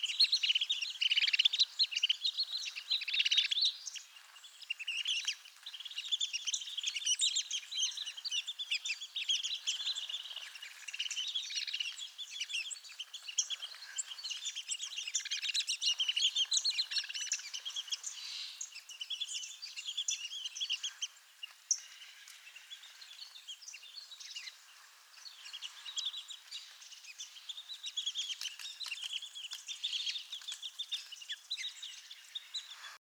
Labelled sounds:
Pygmy Nuthatch (Sitta pygmaea)
- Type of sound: call